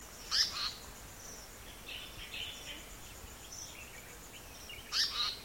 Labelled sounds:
African Paradise Flycatcher (Terpsiphone viridis)
- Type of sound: call
- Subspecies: ferreti
- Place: Parc National de la Comoé, near Kafolo., Ivory Coast
- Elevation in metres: 220
- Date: 2016-05-01 06:30